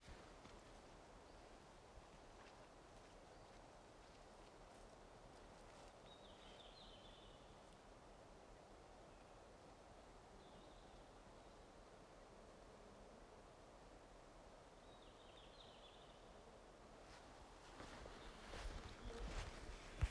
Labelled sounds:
Red-flanked Bluetail (Tarsiger cyanurus)
- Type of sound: song
- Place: Bjuröklubb, Skellefteå Municipality, Västerbotten County, Sweden
- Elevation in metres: 20
- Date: 2023-06-12 05:00
- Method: in the hand